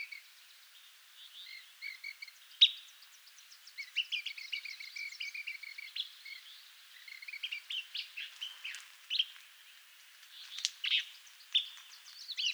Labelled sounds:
Alder Flycatcher (Empidonax alnorum)
- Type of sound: call